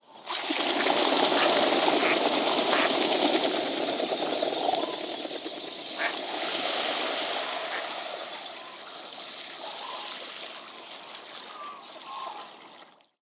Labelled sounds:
Mallard (Anas platyrhynchos)
- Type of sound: flight call, wing flutter
- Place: Degernäs, Umeå, Västerbottens län, Sweden
- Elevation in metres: 10
- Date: 2020-08-30 07:00